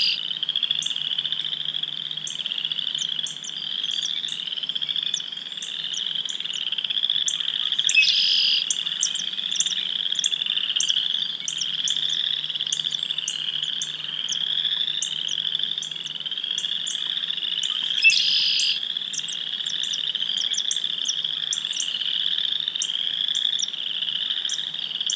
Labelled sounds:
Red-winged Blackbird (Agelaius phoeniceus)